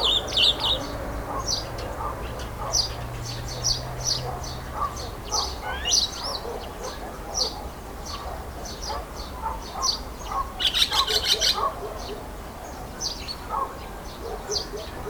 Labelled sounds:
Daurian Starling (Agropsar sturninus)